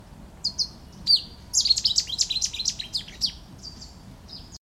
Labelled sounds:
Cetti's Warbler (Cettia cetti)
- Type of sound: song
- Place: Chaves, Vila Real, Portugal
- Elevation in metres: 350
- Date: 2016-09-05 10:00